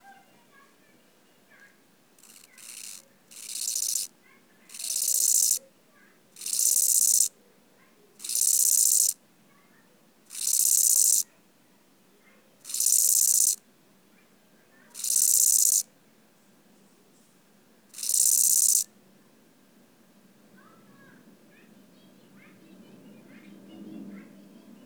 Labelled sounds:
Eisentraut's Bow-winged Grasshopper (Chorthippus eisentrauti)
- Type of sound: calling song
- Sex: male
- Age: adult
- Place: Lombardia, Bergamo, Passo di Vivione, Italy
- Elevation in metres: 1700
- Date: 1992-08-17
- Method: studio recording